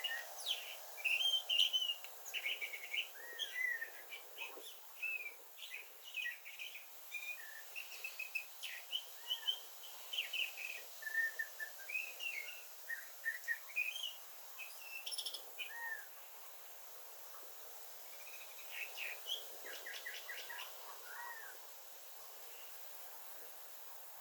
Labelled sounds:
Curve-billed Thrasher (Toxostoma curvirostre)
- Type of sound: song